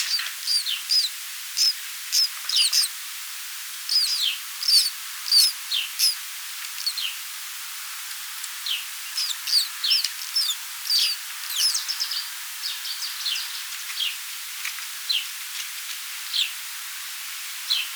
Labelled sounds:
House Sparrow (Passer domesticus)
- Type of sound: begging call
- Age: juvenile
- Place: Saintes-Maries-de-la-Mer, Bouches-du-Rhône, Provence-Alpes-Côte d'Azur, France
- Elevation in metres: 0
- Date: 2017-05-26 14:00